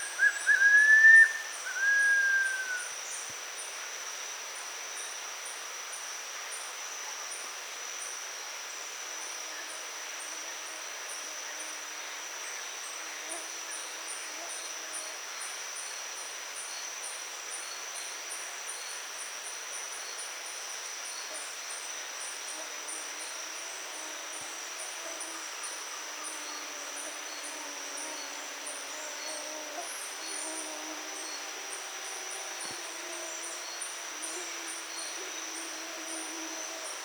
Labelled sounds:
Western Striolated Puffbird (Nystalus obamai)
- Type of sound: song